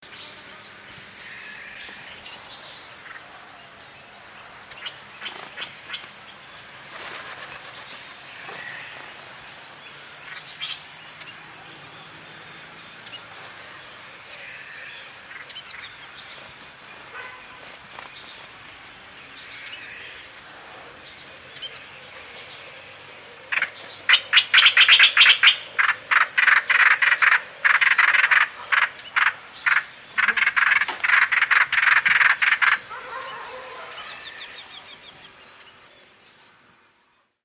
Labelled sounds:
Streak-eared Bulbul (Pycnonotus conradi)
- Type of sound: call, song
- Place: Laem Phak Bia, Phetchaburi, Thailand
- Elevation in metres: 10
- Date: 2018-11-19 07:00